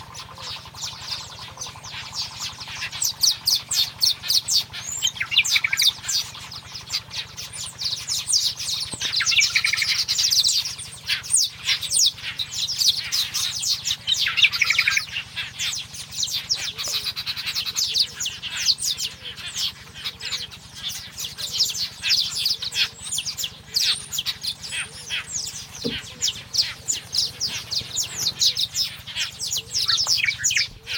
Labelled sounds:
Lesser Swamp Warbler (Acrocephalus gracilirostris)
- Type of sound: call, song
- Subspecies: parvus
- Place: Lake Baringo, Kenya
- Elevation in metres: 970
- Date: 2023-04-10 08:30